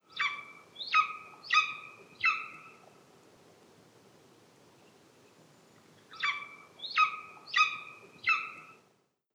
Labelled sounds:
Golden Eagle (Aquila chrysaetos)
- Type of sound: begging call
- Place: Vindeln, Vindeln Municipality, Västerbottens län, Sweden
- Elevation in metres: 170
- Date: 2022-11-08 09:00